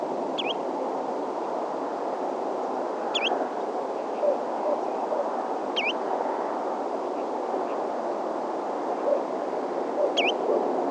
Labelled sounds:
Spotted Redshank (Tringa erythropus)
- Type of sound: nocturnal flight call
- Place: 浙江, China
- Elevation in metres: 5
- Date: 2024-03-09 20:46
- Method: in net